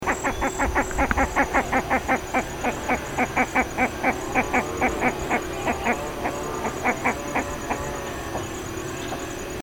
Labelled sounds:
Pied-billed Grebe (Podilymbus podiceps)
- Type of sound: call, song
- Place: São José dos Campos, São Paulo, Brazil
- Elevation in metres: 550
- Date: 2022-07-15 16:30